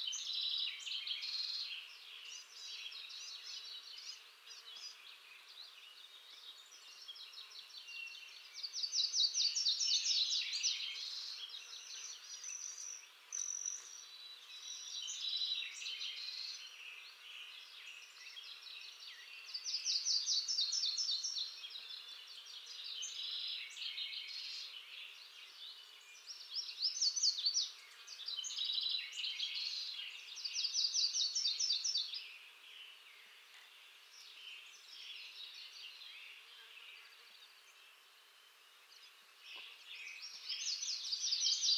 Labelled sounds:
Virginia's Warbler (Leiothlypis virginiae)
- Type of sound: song